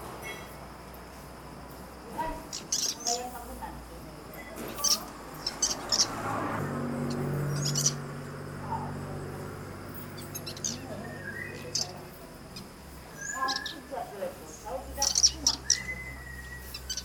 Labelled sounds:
Bornean Swiftlet (Collocalia dodgei)
- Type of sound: call